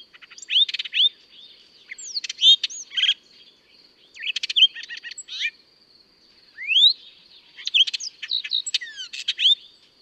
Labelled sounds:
Hooded Oriole (Icterus cucullatus)
- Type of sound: dawn song